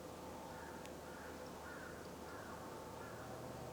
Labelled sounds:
Carrion Crow (Corvus corone)
- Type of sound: flight call, nocturnal flight call
- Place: Wijk bij Duurstede, Utrecht, Netherlands
- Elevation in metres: 4
- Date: 2020-04-06 3:18